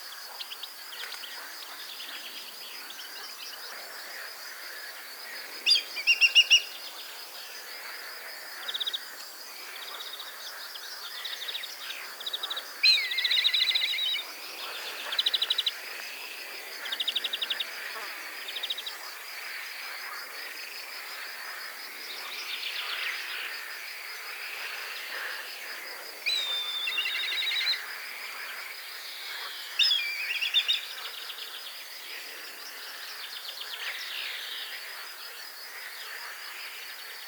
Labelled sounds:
Black Kite (Milvus migrans)